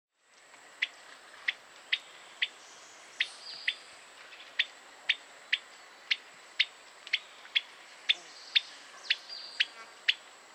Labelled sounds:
Silvered Antbird (Sclateria naevia)
- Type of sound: call
- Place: Mozeskreek area, W Suriname, Suriname
- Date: 2014-03-13 16:00